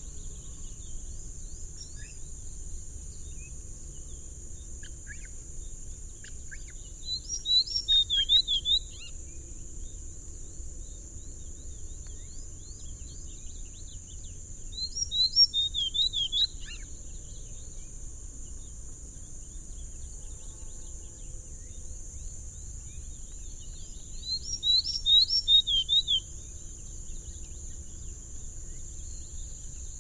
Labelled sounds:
Morelet's Seedeater (Sporophila morelleti)
- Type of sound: song